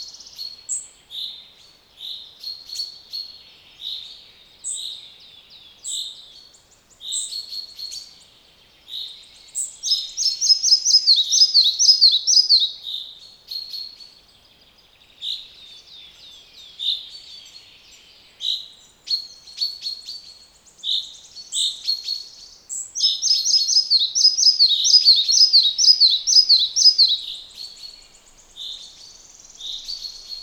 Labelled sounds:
Red-breasted Flycatcher (Ficedula parva)
- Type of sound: song